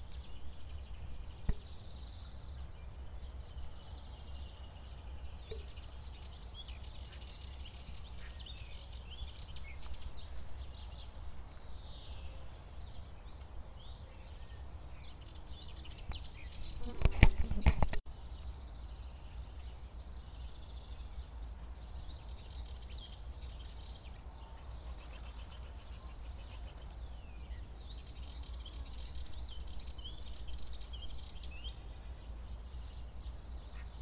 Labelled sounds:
Sardinian Warbler (Curruca melanocephala)
- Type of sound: song